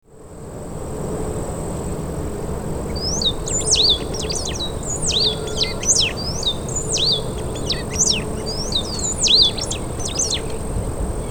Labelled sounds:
Pampa Finch (Embernagra platensis)
- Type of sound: duet, song
- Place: Barragem do Rio Piraquara, Parana, Brazil
- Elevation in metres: 900
- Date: 2013-08-03 10:00
- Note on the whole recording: Duetting pair: one bird starts singing, other joins in immediately